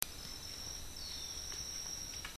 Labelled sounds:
Golden-faced Tyrannulet (Zimmerius chrysops)
- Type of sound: call
- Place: Cerro de la Paz, nr. Serrania de los Yariguies, mun. Zapatoca Santande, Colombia
- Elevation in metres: 1300